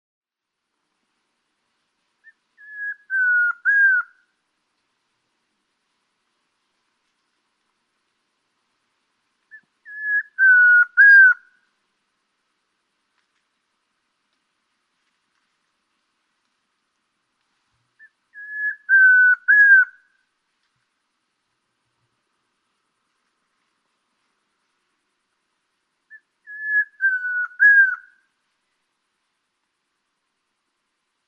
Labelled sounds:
Chestnut-crowned Antpitta (Grallaria ruficapilla)
- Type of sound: song
- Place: Chamicero del Perijá Proaves Reserve, Cesar, Colombia
- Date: 2021-11-10 15:00